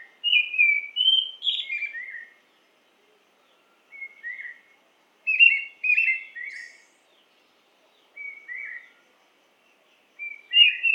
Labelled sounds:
Grey-winged Blackbird (Turdus boulboul)
- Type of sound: song